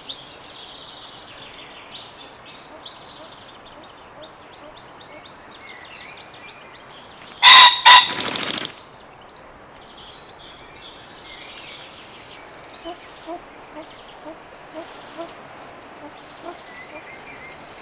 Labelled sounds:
Common Pheasant (Phasianus colchicus)